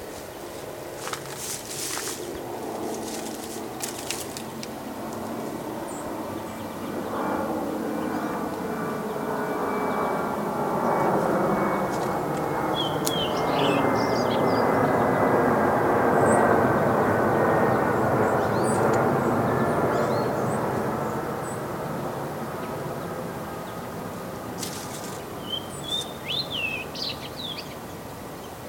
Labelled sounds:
Red Fox Sparrow (Passerella iliaca)
- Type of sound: song